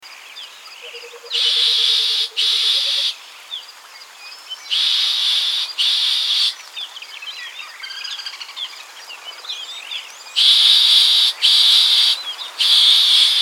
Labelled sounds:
Northern Fiscal (Lanius humeralis)
- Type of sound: call
- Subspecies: humeralis
- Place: Arusha National Park, Small Momela Lake, Arumeru, Arusha Region, Tanzania
- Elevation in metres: 1400
- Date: 2017-11-09 07:42
- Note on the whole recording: Same bird as XC430134